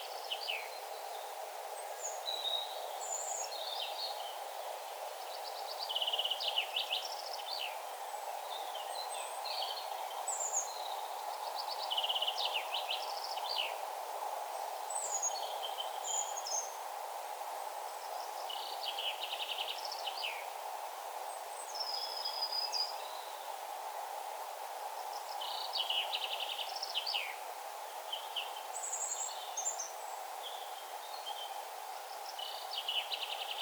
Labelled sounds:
European Robin (Erithacus rubecula)
- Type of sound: song